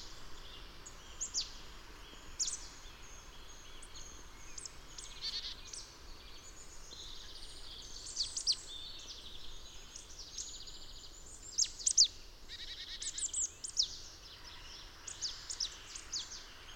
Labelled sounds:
Marsh Tit (Poecile palustris)